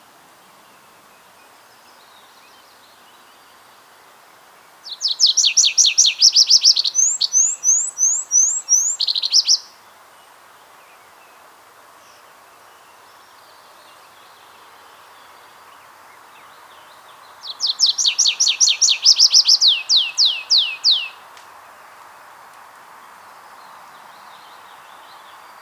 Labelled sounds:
Tree Pipit (Anthus trivialis)
- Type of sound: song